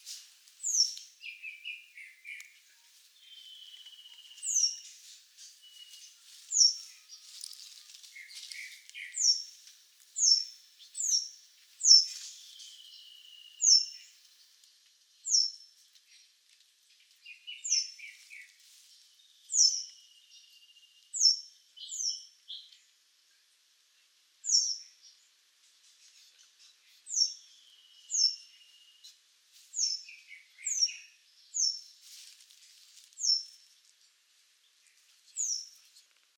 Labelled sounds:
Fan-tailed Warbler (Basileuterus lachrymosus)
- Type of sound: call